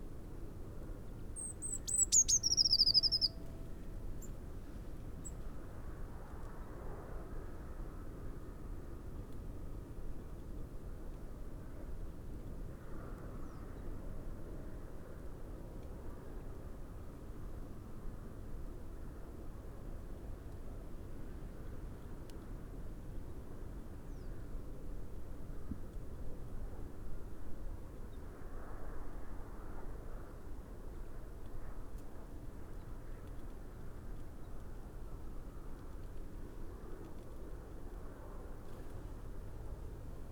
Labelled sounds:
Eurasian Blue Tit (Cyanistes caeruleus)
- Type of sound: call